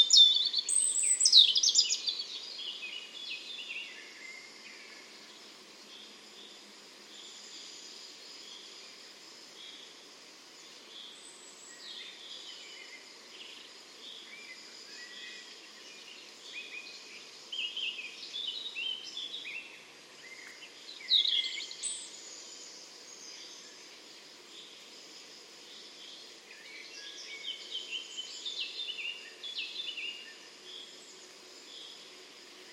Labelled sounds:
European Robin (Erithacus rubecula)
- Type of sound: song